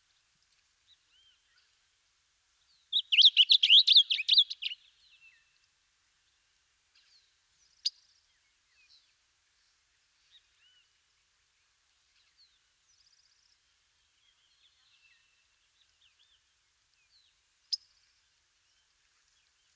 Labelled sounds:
Blue Grosbeak (Passerina caerulea)